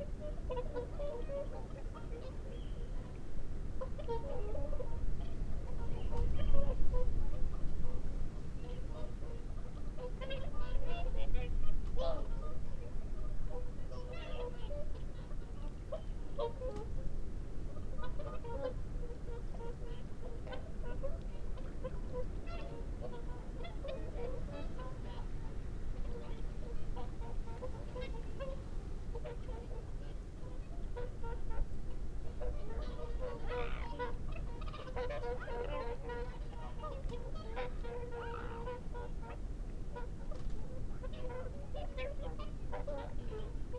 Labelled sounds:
Whooper Swan (Cygnus cygnus)